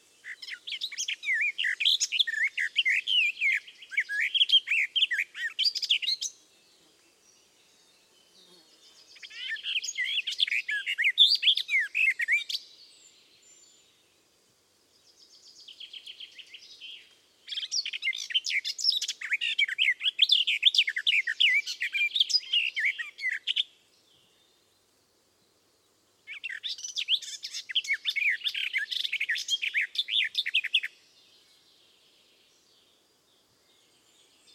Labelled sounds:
Garden Warbler (Sylvia borin)
- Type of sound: song